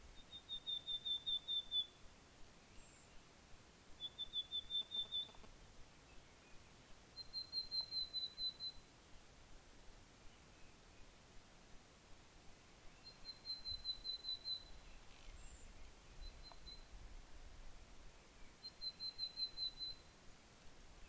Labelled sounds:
Willow Tit (Poecile montanus)
- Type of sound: song
- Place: Cogne (near Gimillan), Aosta Valley, Aosta, Italy
- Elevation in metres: 2000
- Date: 2013-04-19 14:00